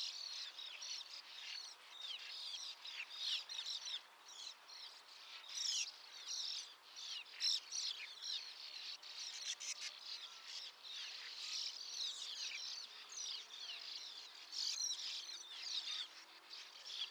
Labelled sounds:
Sand Martin (Riparia riparia)